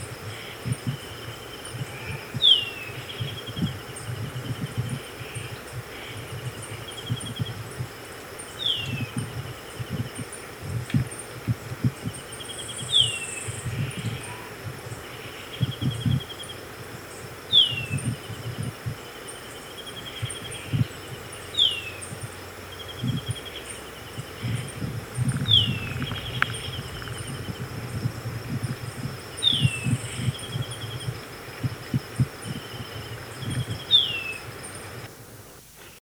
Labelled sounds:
Golden-faced Tyrannulet (Zimmerius chrysops)
- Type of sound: call